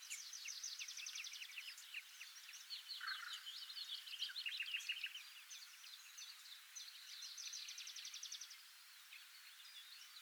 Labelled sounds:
Tree Pipit (Anthus trivialis)
- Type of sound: song